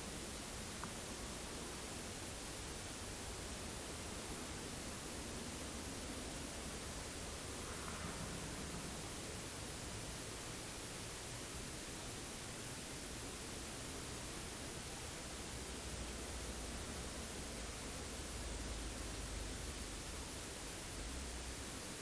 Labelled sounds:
Tawny Owl (Strix aluco)